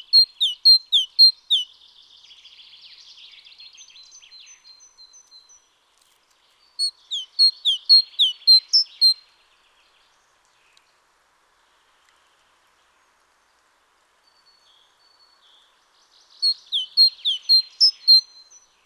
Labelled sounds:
Great Tit (Parus major)
- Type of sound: song